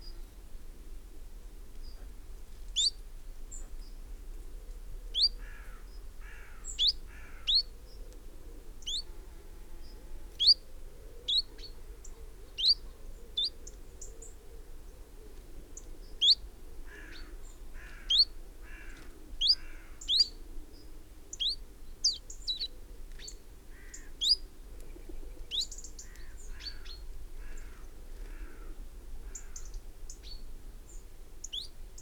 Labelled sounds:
Common Chiffchaff (Phylloscopus collybita)